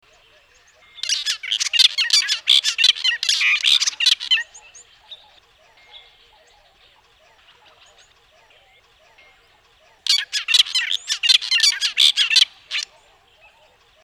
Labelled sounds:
Glossy-backed Drongo (Dicrurus divaricatus)
- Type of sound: song
- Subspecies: divaricatus
- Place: Gambela, Dembidolo Road, Ethiopia
- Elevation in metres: 550
- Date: 2014-12-17 08:10
- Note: songs from the pair from XC27700, given after the chase in XC277002